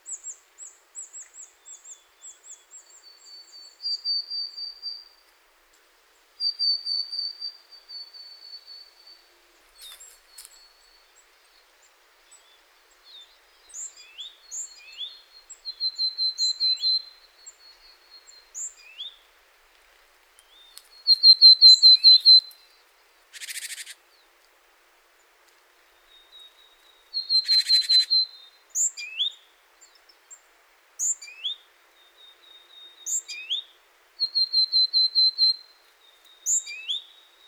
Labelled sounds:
Willow Tit (Poecile montanus)
- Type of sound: song